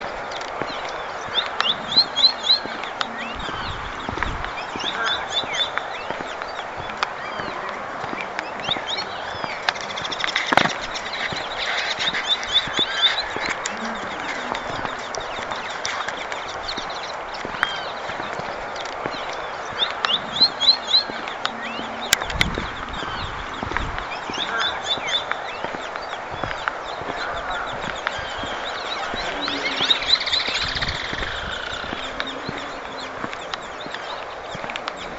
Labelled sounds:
Carib Grackle (Quiscalus lugubris)
- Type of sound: song
- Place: Bachaquero, Venezuela
- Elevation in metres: 0
- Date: 2011-03-14 09:30